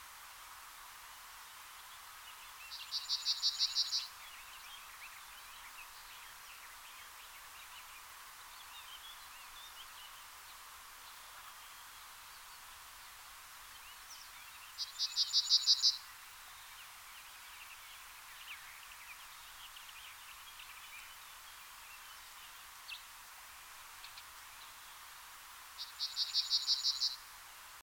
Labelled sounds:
Yellowhammer (Emberiza citrinella)
- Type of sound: song